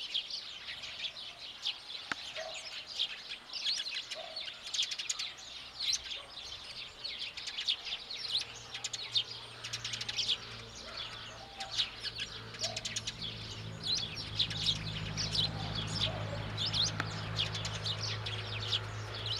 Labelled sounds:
Eurasian Tree Sparrow (Passer montanus)
- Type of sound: song